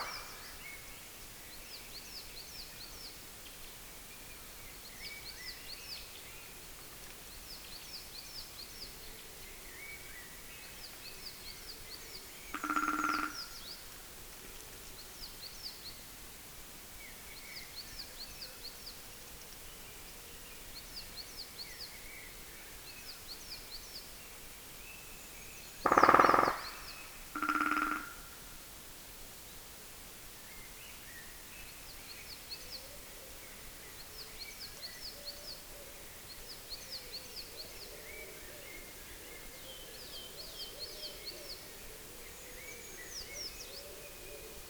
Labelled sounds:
Great Spotted Woodpecker (Dendrocopos major)
- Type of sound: drumming